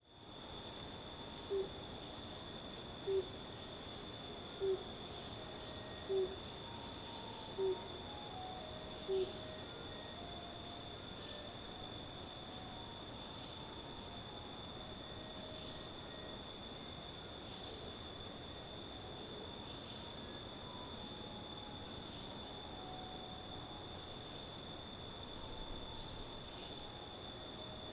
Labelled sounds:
Malayan Night Heron (Gorsachius melanolophus)
- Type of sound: song
- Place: Shanshang District, Tainan City, Taiwan
- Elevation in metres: 40
- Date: 2013-03-16 18:36